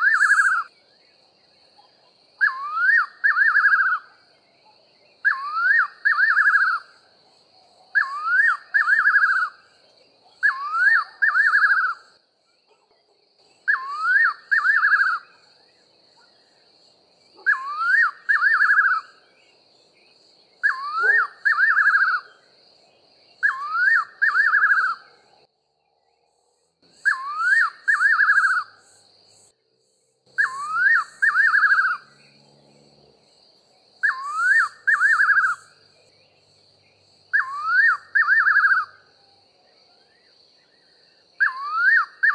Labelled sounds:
Fiery-necked Nightjar (Caprimulgus pectoralis)
- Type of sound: song